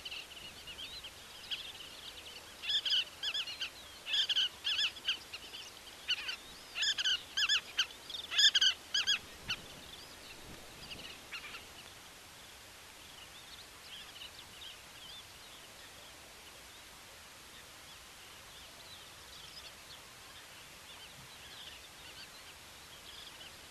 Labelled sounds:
Collared Pratincole (Glareola pratincola)